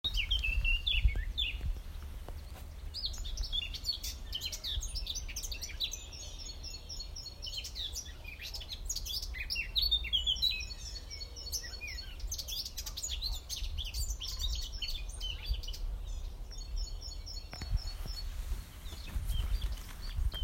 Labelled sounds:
Eurasian Blackcap (Sylvia atricapilla)
- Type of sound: song
- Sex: male
- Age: adult
- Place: Trento, Trentino, Trentino-Alto Adige, Italy
- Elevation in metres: 380
- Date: 2020-03-19 08:30